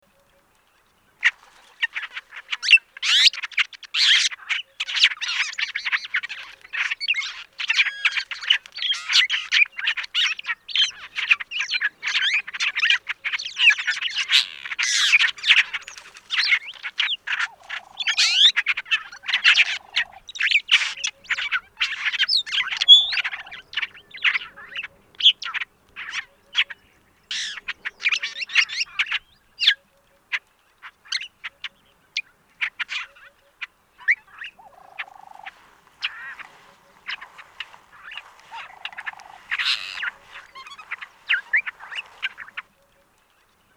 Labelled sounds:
Magpie Starling (Speculipastor bicolor)
- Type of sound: song
- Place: Soda Plain, Ethiopia
- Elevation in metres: 1500
- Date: 2015-01-06 08:10